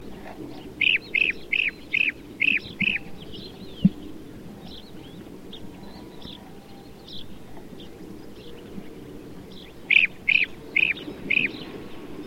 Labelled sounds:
Blue-cheeked Bee-eater (Merops persicus)
- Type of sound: call
- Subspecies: persicus
- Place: Karaulbazar District, Bukhara Province, Uzbekistan
- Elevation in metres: 220
- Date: 2006-04-26 17:00